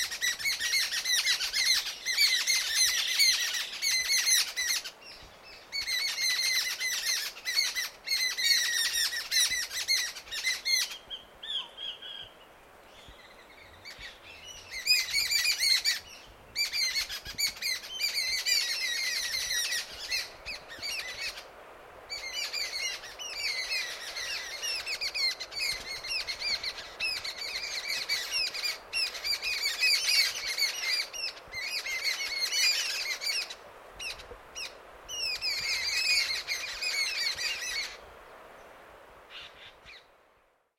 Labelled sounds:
Jungle Babbler (Argya striata)
- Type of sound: call